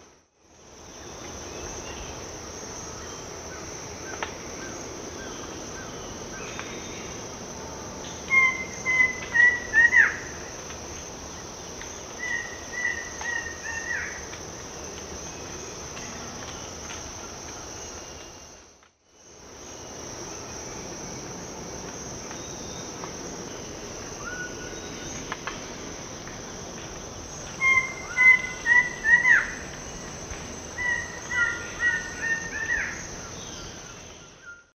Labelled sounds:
Mouse-colored Antshrike (Thamnophilus murinus)
- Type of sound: duet